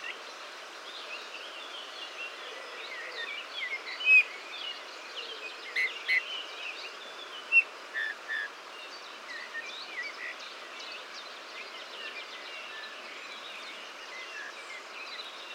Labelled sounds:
Eurasian Bullfinch (Pyrrhula pyrrhula)
- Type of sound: song